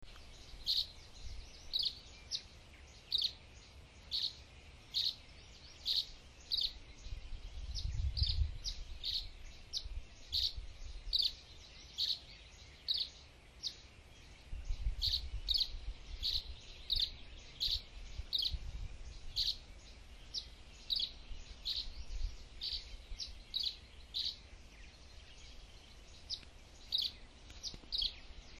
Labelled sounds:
Tree Swallow (Tachycineta bicolor)
- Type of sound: dawn song
- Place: Humboldt Golf Course, Saskatchewan, Canada
- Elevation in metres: 550
- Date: 2010-05-24 04:22